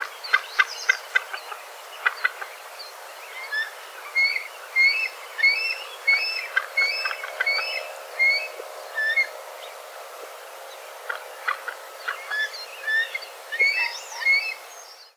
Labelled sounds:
Bald Eagle (Haliaeetus leucocephalus)
- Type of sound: call
- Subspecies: washingtoniensis
- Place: United States Goshen, Bingham County, Idaho, United States
- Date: 2011-06-18 16:37